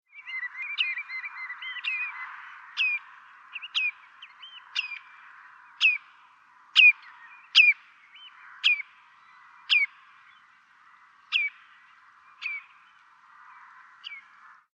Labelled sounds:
Common Redshank (Tringa totanus)
- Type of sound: call
- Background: Zwarte Ruiter)
- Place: Lauwersmeer, Groningen, Netherlands
- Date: 2007-05-18 08:30